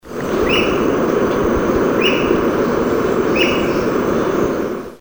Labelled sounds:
Squirrel Cuckoo (Piaya cayana)
- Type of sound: song
- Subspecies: nigricrissa
- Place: Esmeraldas: 7 km WNW Lita, Ecuador
- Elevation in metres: 725
- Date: 1992-08-20 7:40